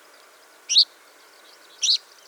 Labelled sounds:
Richard's Pipit (Anthus richardi)
- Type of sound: call, flight call, "duit" call
- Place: Slyudyansky District, Irkutskaya oblast', Russian Federation
- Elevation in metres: 460
- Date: 2019-06-19 06:00